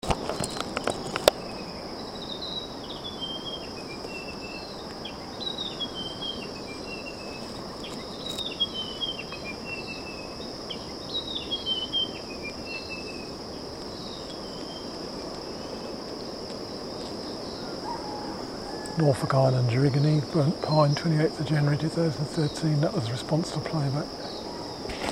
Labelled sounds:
Norfolk Gerygone (Gerygone modesta)
- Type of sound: song
- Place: Burnt Pine Botanic Gardens, Australia
- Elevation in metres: 160
- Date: 2013-01-28 10:30